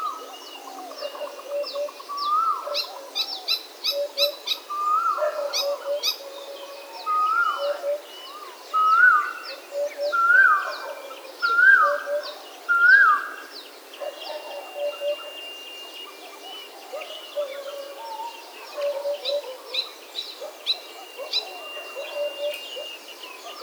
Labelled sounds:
Eurasian Hoopoe (Upupa epops)
- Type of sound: song